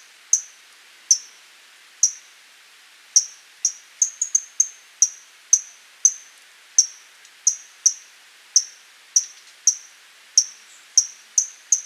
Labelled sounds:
Flavescent Warbler (Myiothlypis flaveola)
- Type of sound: call